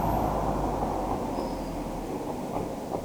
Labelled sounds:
Common Sandpiper (Actitis hypoleucos)
- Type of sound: nocturnal flight call
- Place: Moeskroen, Henegouwen, Waals Gewest, Belgium
- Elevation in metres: 30
- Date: 2020-05-10 02:45